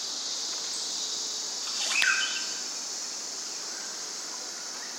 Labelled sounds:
Chestnut-headed Oropendola (Psarocolius wagleri)
- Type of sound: call
- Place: Plantation Trail, Panama
- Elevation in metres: 170
- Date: 2012-08-27 10:30